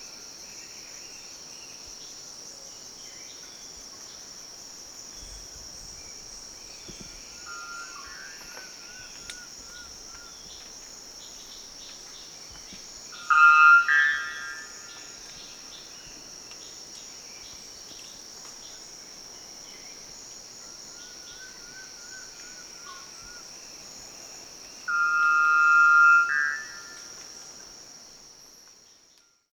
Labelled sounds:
White Bellbird (Procnias albus)
- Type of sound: lekking bird